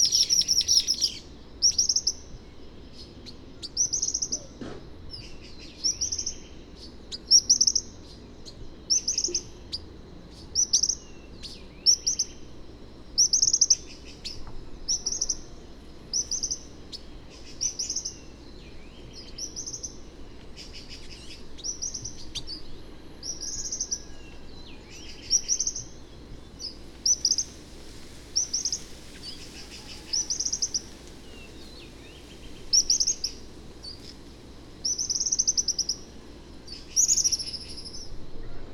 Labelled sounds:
Social Flycatcher (Myiozetetes similis)